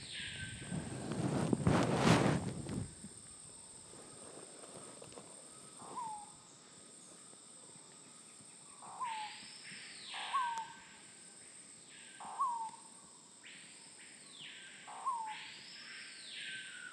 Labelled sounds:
Screaming Piha (Lipaugus vociferans)
- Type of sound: song